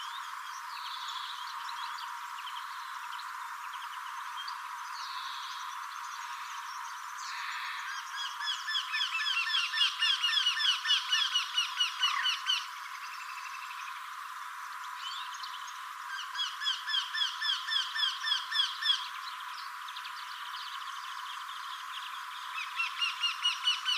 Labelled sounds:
Eurasian Wryneck (Jynx torquilla)
- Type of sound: song